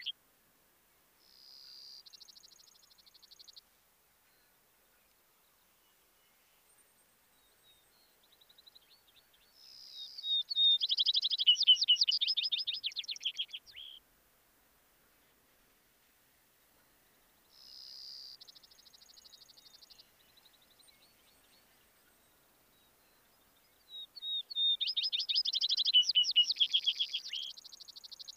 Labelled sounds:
Vesper Sparrow (Pooecetes gramineus)
- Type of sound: song